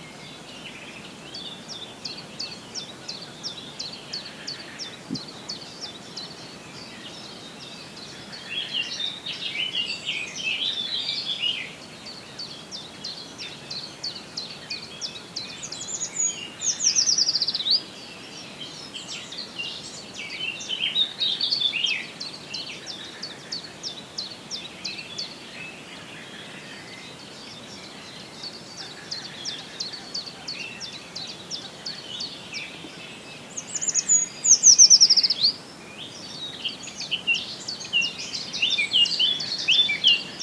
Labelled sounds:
Eurasian Treecreeper (Certhia familiaris)
- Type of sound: song